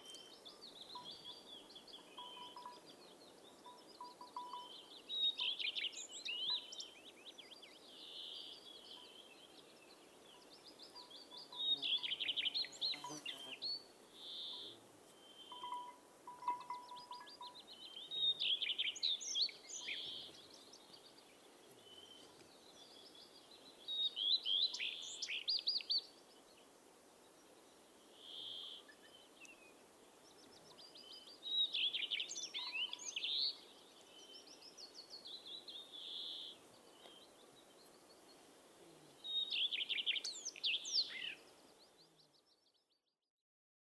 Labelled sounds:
Common Redstart (Phoenicurus phoenicurus)
- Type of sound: song